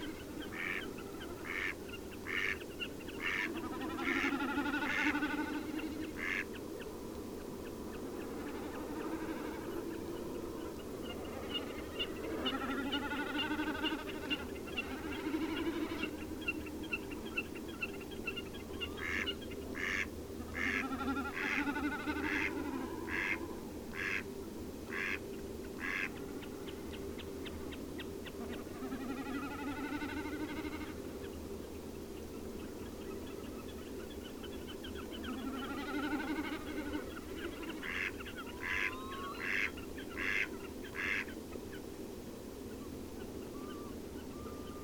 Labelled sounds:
Common Snipe (Gallinago gallinago)
- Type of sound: song